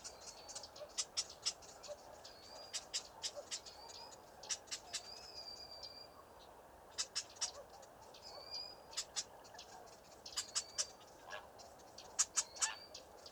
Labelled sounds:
Marsh Wren (Cistothorus palustris)
- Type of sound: call